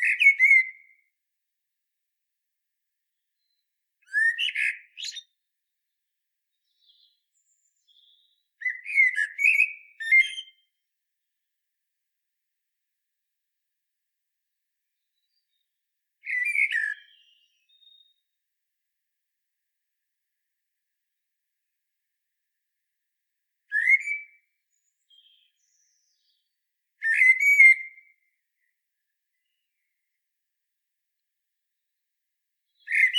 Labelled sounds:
Common Blackbird (Turdus merula)
- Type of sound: song